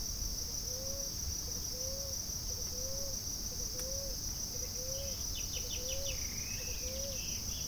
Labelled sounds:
Ruddy Ground Dove (Columbina talpacoti)
- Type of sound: song
- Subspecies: talpacoti
- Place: Santa Isabel, São Gonçalo, Rio de Janeiro, Brazil
- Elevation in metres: 100
- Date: 2020-03-06 08:00